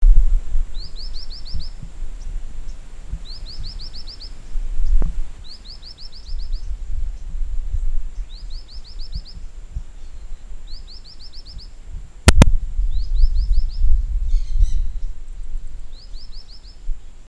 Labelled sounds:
White-lored Tyrannulet (Ornithion inerme)
- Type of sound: song
- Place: Ramal Seringal Cachoeira, Xapuri, Acre, Brazil
- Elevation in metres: 260
- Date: 2013-06-22 09:00